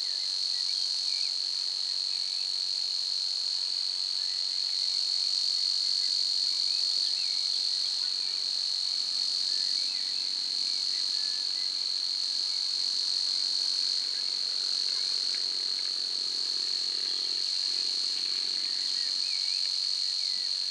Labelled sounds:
Savi's Warbler (Locustella luscinioides)